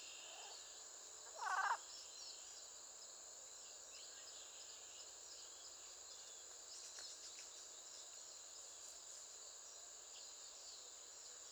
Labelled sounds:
Yellow-headed Amazon (Amazona oratrix)
- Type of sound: call